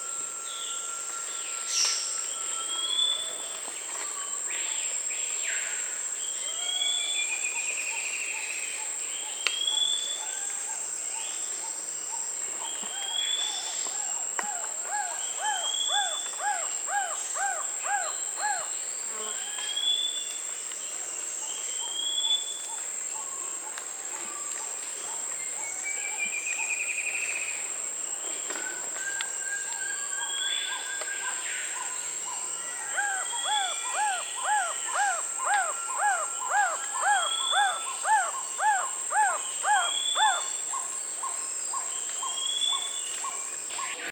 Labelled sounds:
Black-tailed Trogon (Trogon melanurus)
- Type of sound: song